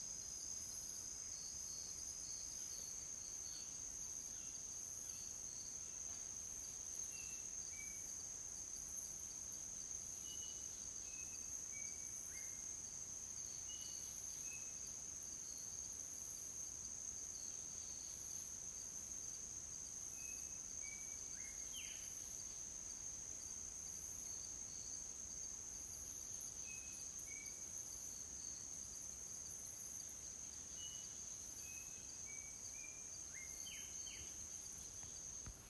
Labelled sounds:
Grey Whistler (Pachycephala simplex)
- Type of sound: dawn song